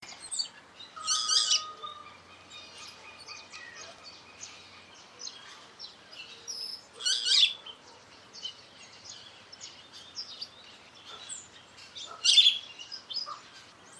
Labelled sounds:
Boat-billed Flycatcher (Megarynchus pitangua)
- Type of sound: call, song
- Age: adult
- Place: Reserva do Setor Sítio de Recreio Caraíbas-Goiânia, Goiás, Brazil
- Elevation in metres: 750
- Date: 2021-03-24 6:37